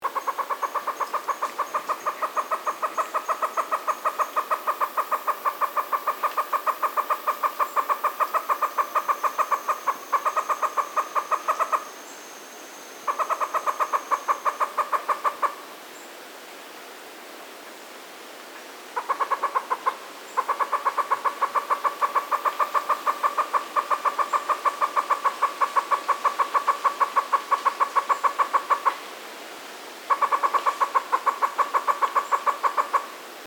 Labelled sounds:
Slaty-tailed Trogon (Trogon massena)
- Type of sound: call
- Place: Pipeline Road, Colon, Panama
- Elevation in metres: 50
- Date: 2009-03-24 09:30
- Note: calls from an apparently distressed female bird